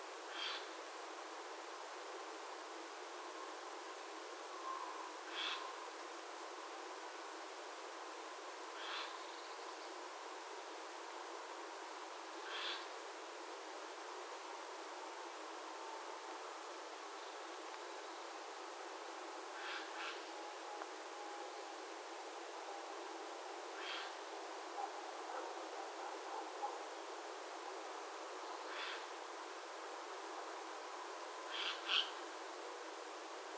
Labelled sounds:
Eurasian Jay (Garrulus glandarius)
- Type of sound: call